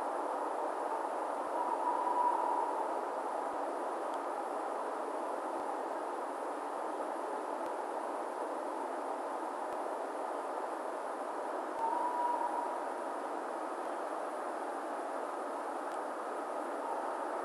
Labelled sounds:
Tawny Owl (Strix aluco)